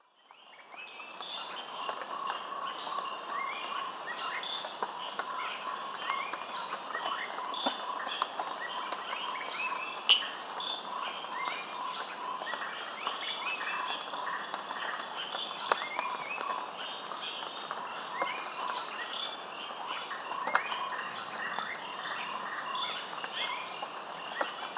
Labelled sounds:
Chestnut-backed Owlet (Glaucidium castanotum)
- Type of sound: song
- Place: Sinharaja Forest Reserve, Sri Lanka
- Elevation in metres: 650
- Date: 2014-05-31 06:00
- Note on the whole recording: Calling at dawn